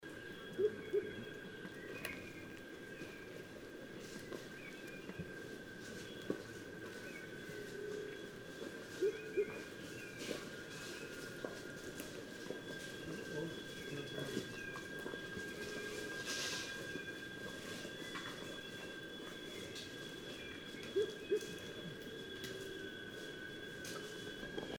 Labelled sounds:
Lesson's Motmot (Momotus lessonii)
- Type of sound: call
- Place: Limonar, near El Triunfo, Chiapas, Mexico
- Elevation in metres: 900
- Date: 2015-03-28 11:21
- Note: not seen; half way up in moist forest